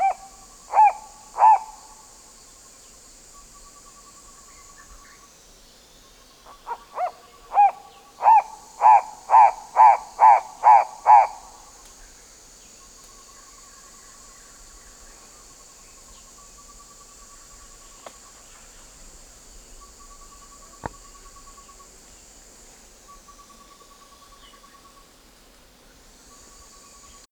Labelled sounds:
Fischer's Turaco (Tauraco fischeri)
- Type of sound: song